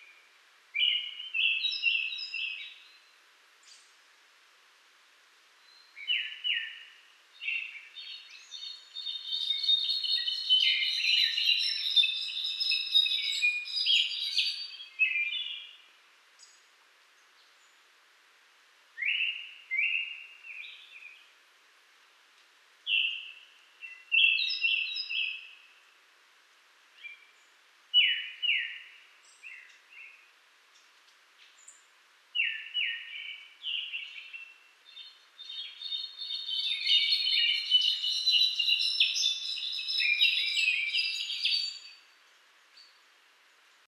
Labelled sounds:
Black Thrush (Turdus infuscatus)
- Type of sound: song